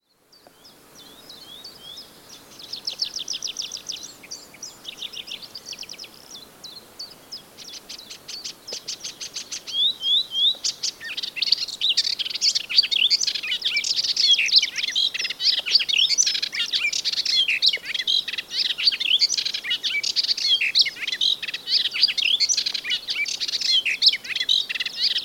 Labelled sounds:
Melodious Warbler (Hippolais polyglotta)
- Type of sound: song
- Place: Doorn, Utrecht Hill Ridge, Utrecht, Netherlands
- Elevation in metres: 40
- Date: 2014-06-18 08:18